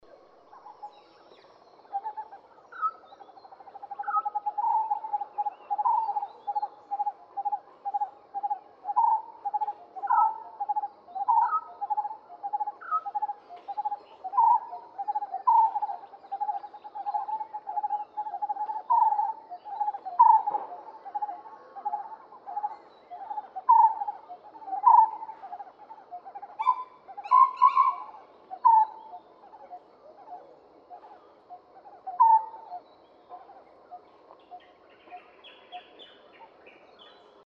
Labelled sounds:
Brown-headed Barbet (Psilopogon zeylanicus)
- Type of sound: song
- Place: Surrey Birds Sanctuary, Sri Lanka
- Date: 2016-03-25 8:30